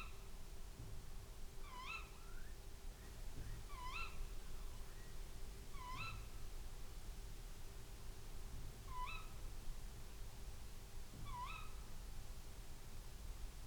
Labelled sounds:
Tawny Owl (Strix aluco)
- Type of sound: call